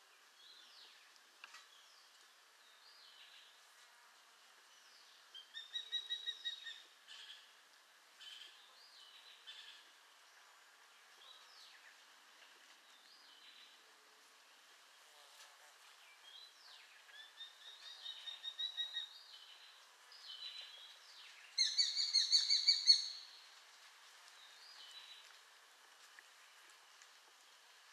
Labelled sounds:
Bat Falcon (Falco rufigularis)
- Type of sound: call